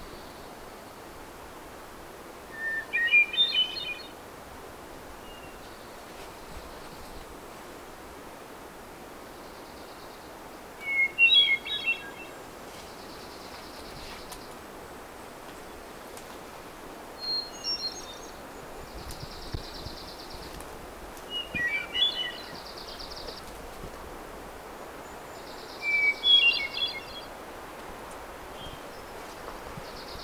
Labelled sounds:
Hermit Thrush (Catharus guttatus)
- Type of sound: song